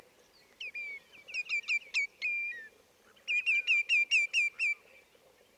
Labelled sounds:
Common Greenshank (Tringa nebularia)
- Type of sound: flight call
- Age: adult
- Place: Parc naturel régional Médoc (near Arcins), Gironde, Nouvelle-Aquitaine, France
- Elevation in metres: 0
- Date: 2023-04-29 19:20